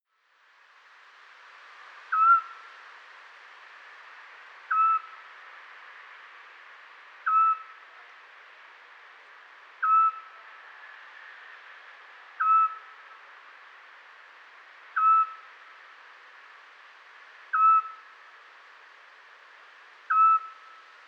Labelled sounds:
Eurasian Scops Owl (Otus scops)
- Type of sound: song
- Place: Delft, Delft, Zuid-Holland, Netherlands
- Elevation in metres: 0
- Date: 2021-05-31 23:31